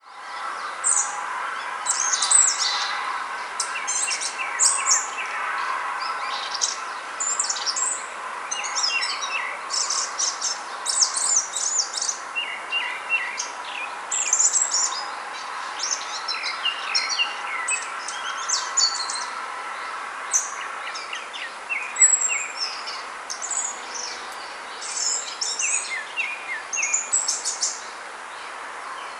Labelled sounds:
Brunfluesnapper (Muscicapa latirostris)
- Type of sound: song
- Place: Wolpyeong-dong area, West Daejeon, South Korea
- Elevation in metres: 80
- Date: 2014-04-22 08:00
- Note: Presumed on migration, bird was present that morning, not next day